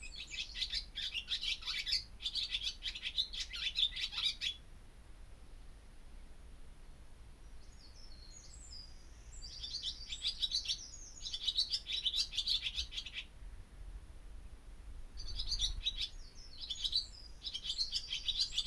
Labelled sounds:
Barn Swallow (Hirundo rustica)